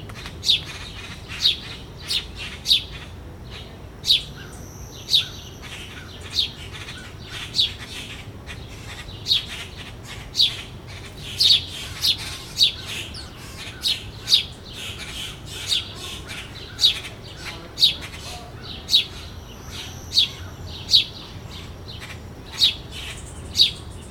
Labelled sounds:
House Sparrow (Passer domesticus)
- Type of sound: call